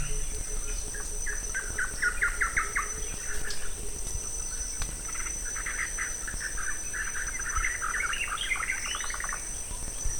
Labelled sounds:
Western Nicator (Nicator chloris)
- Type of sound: song
- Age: adult
- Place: Kakum NP, Ghana
- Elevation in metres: 140
- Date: 2001-01-18 07:30
- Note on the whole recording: No modification. Along a trail within Kakum NP, within about a kilometre from the entrance, in rain forest. Thanks to James Bradley for the ID!